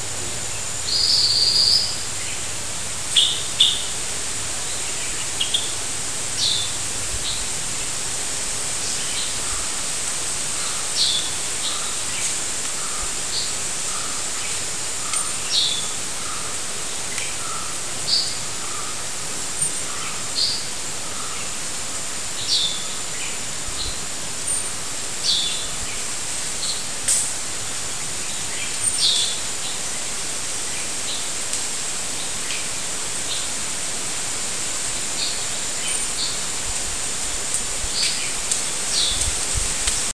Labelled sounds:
Grey-headed Bulbul (Brachypodius priocephalus)
- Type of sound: call
- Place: Sancordem VP (near Surla), Goa, India
- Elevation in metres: 100
- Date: 2016-02-14 11:00